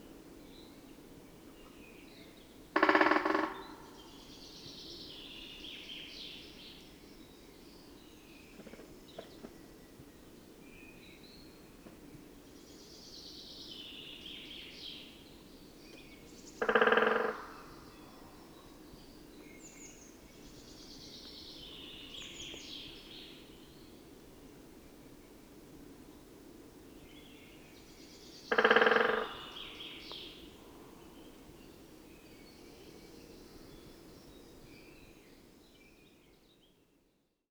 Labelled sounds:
Great Spotted Woodpecker (Dendrocopos major)